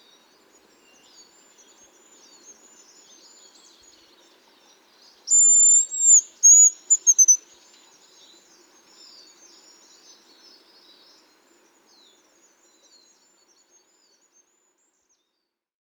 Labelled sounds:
Hazel Grouse (Tetrastes bonasia)
- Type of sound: song